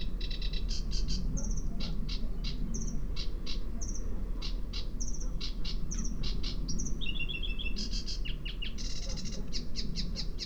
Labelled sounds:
Sedge Warbler (Acrocephalus schoenobaenus)
- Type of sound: song
- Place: Tacumshin Lake (East End), County Wexford, Ireland
- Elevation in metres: 0
- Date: 2023-05-21 01:30